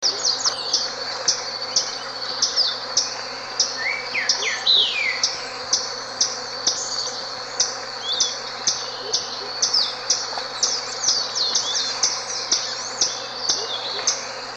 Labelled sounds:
Common Tody-Flycatcher (Todirostrum cinereum)
- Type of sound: call
- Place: Estación Biológica Las Cruces, San Vito de Coto Brus, Puntarenas, Costa Rica